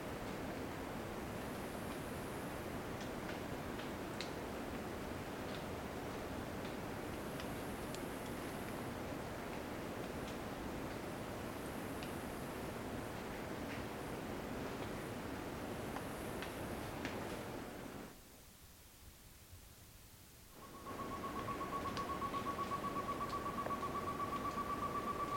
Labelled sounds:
Schwartz's Antthrush (Chamaeza turdina)
- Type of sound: song